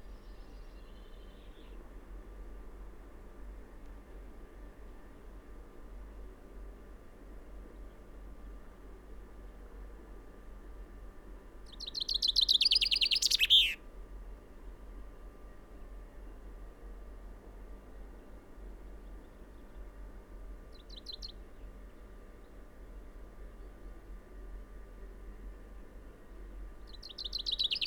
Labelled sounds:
Common Chaffinch (Fringilla coelebs)